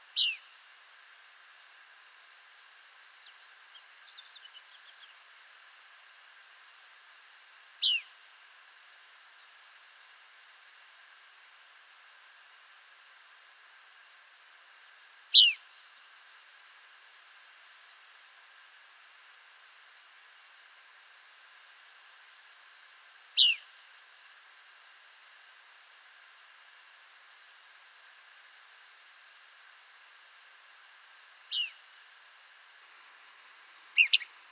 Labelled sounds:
White-crested Elaenia (Elaenia albiceps)
- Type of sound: call, song
- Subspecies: albiceps
- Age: adult
- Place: below Chulina, near Charazani, La Paz, Bolivia
- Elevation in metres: 2600
- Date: 2023-10-23 07:50
- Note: exposed perch 3 m up on top of a small tree on a scrubby hillside; interval shortened at 0:33 for one more song-like vocalization